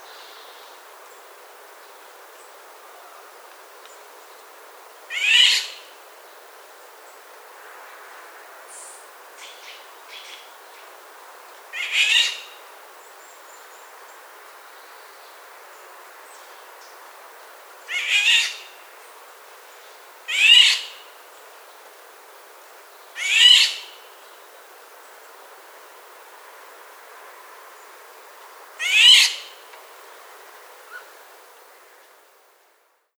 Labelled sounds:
Eurasian Golden Oriole (Oriolus oriolus)
- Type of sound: call